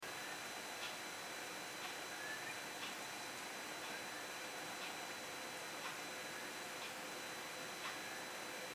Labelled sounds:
Eurasian Curlew (Numenius arquata)
- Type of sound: nocturnal flight call
- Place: Nantes, Loire-Atlantique, Pays de la Loire, France
- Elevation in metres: 40
- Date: 2020-10-15 02:00